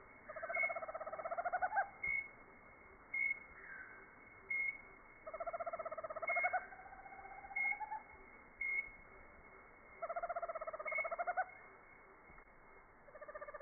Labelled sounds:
Tropical Screech Owl (Megascops choliba)
- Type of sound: song